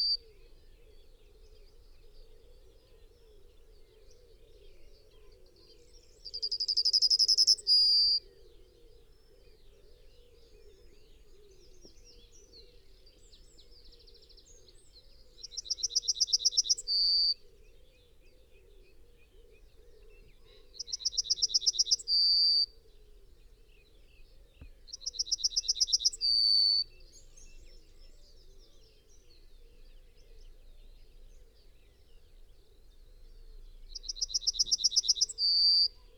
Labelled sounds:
Yellowhammer (Emberiza citrinella)
- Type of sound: song